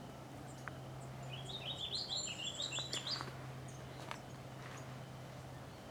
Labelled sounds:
Brown-capped Vireo (Vireo leucophrys)
- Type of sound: song
- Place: San Sebastian de Palmitas, Vereda La Frisola, Colombia
- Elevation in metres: 2600
- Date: 2017-05-16 06:30